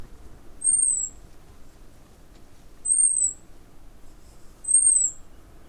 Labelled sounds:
European Robin (Erithacus rubecula)
- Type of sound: alarm call
- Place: Inishbofin harbour, Galway, Galway, Ireland
- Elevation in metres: 10
- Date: 2013-09-27 16:30
- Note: Robin perched in open and within a metre of recordist. For several days the same individual had been very approachable. In reality, it came up to me when I entered its patch of habitat: the grounds (tall hedges and lawn) of a church. The call note is one I associate with a piqued Robin. The sound covers anxiety but also nosiness. The sound is high-pitched and can be very difficult to track down. To my ears, Blackbirds - especially males, although females may be no different - produce an extremely similar sound and also use in when the are curious but edgy: XC187232